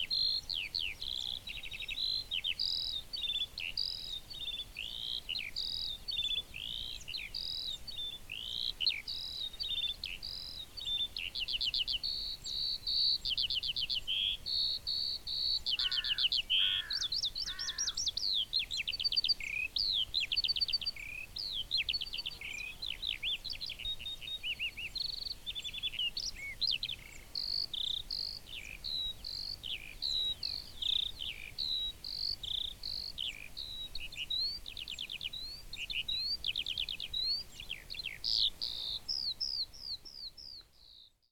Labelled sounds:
Eurasian Skylark (Alauda arvensis)
- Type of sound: song